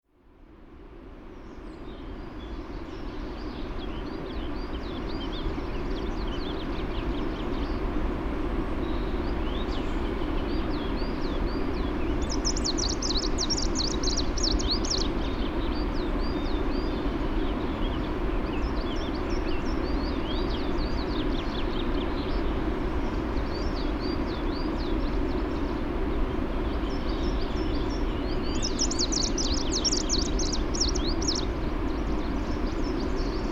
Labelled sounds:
Green Warbler (Phylloscopus nitidus)
- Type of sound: song
- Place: Sivrikaya, İkizdere, Rize Province, Turkey
- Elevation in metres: 2200
- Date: 2007-05-26 06:00